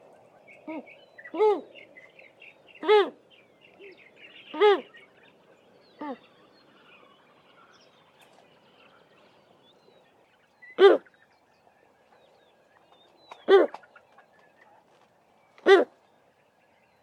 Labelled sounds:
Red-knobbed Coot (Fulica cristata)
- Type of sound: call
- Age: adult
- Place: Makana Local Municipality (near Grahamstown), Western District, Eastern Cape, South Africa
- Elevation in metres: 550
- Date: 2021-04-24 08:00
- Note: Coot seen swimming around some reeds on the edge of a large dam and calling continuously. Recorded in the early morning on a warm autumn day